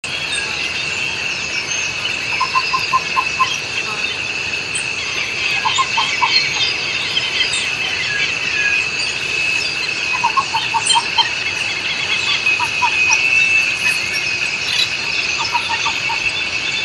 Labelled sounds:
Bare-faced Ibis (Phimosus infuscatus)
- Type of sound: song
- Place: Santa Rita do Novo Destino, Goiás, Chácara Jayrson, Brazil
- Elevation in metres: 500
- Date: 2018-12-27 6:50